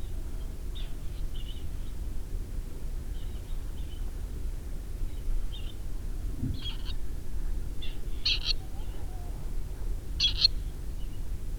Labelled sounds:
Grey Partridge (Perdix perdix)
- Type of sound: call